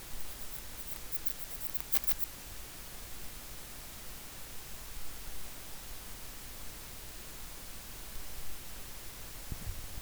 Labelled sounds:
Odontura stenoxypha